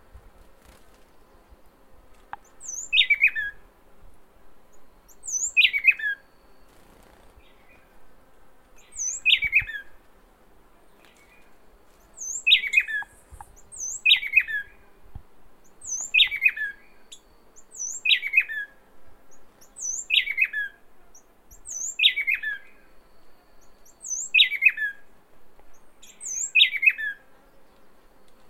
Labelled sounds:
Grey-breasted Wood Wren (Henicorhina leucophrys)
- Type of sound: song